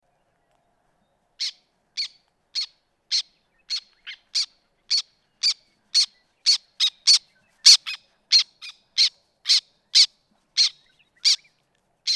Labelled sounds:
Black Tern (Chlidonias niger)
- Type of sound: call
- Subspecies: surinamensis
- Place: Alamosa National Wildlife Refuge, Alamosa Co., Colorado, United States
- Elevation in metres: 2300
- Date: 2012-06-27 14:10
- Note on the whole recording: calls from a pair of birds flying in circles around my head; presumably there was a nest nearby. In extensive, but mostly dry, marshes amidst sage flats